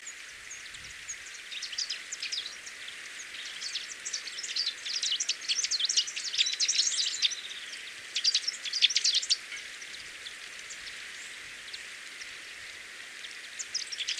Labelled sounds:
Giant Conebill (Conirostrum binghami)
- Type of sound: song
- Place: Llanganuco lake area, Ancash, Peru
- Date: 2008-07-25 10:00
- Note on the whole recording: ID certainty 100%. (Archiv. tape 532 side A track 71 seq. A)